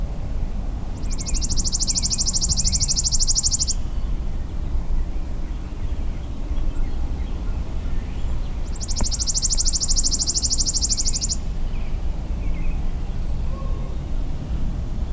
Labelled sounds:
Chipping Sparrow (Spizella passerina)
- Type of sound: song
- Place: Michigan, St. Clair County, United States
- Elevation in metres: 250
- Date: 2008-06-03